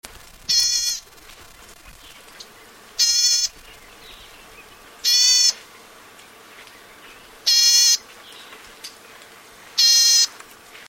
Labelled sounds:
Grey-backed Camaroptera (Camaroptera brevicaudata)
- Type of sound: call
- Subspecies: sharpei
- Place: Erongo, Namibia
- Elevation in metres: 1200
- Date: 2009-11-14 09:33